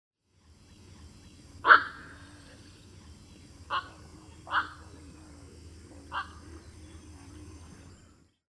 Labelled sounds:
Black-crowned Night Heron (Nycticorax nycticorax)
- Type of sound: flight call
- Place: Orlando Wetlands, Christmas, Orange County, Florida, United States
- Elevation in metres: 0
- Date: 2013-07-12 07:01
- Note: from two individuals in flght over marsh